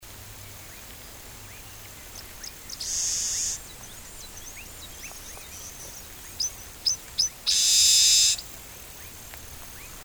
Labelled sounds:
Red-breasted Blackbird (Leistes militaris)
- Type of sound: song
- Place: Finca San Jorge, Morelia/Caquetá, Colombia
- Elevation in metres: 240
- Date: 2021-03-06 16:00